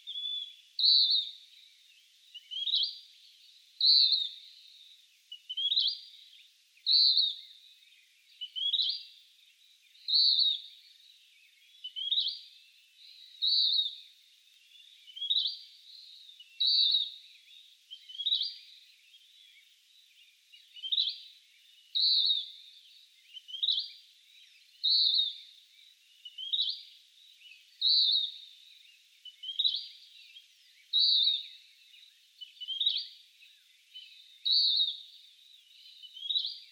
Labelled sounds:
Western Wood Pewee (Contopus sordidulus)
- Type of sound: dawn song